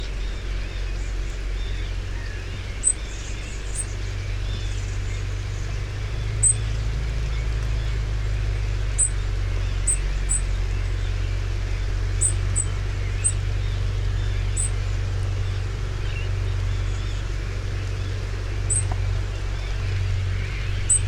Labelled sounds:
European Robin (Erithacus rubecula)
- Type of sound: begging call, call
- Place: Ireland (near Tacumshane), Wexford, County Wexford, Ireland
- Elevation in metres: 0
- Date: 2021-06-23 18:00